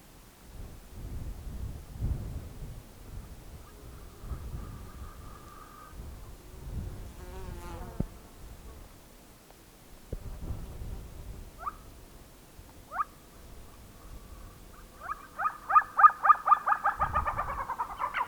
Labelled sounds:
Tibetan Snowcock (Tetraogallus tibetanus)
- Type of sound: call